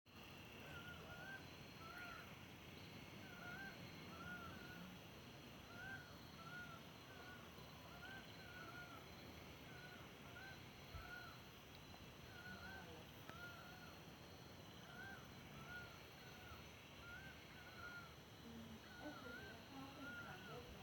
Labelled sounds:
Laughing Falcon (Herpetotheres cachinnans)
- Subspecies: cachinnans
- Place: Reserva Natural Manantial de la Aurora, Lebrija, Santander, Colombia
- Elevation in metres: 1000
- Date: 2022-07-12 07:43
- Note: Grabación sin editar